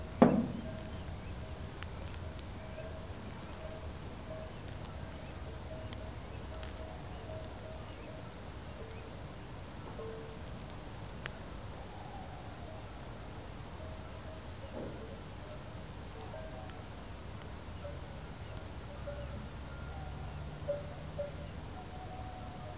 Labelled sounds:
Common Ringed Plover (Charadrius hiaticula)
- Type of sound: nocturnal flight call
- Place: Lasseubetat, Pyrénées-Atlantiques, Nouvelle-Aquitaine, France
- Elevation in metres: 300
- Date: 2021-07-29 23:00
- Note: other calls not yet identified